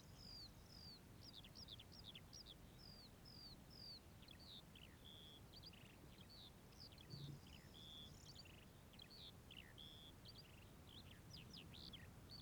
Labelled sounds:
Eurasian Skylark (Alauda arvensis)
- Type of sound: song